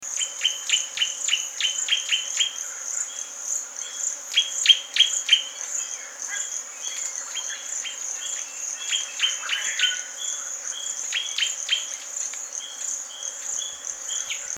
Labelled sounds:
Grey-backed Camaroptera (Camaroptera brevicaudata)
- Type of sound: song
- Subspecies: brevicaudata
- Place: Mokwazi Forest, nr Chibaka, Nkhata Bay, Northern Region, Malawi
- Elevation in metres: 600
- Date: 2015-12-03 05:58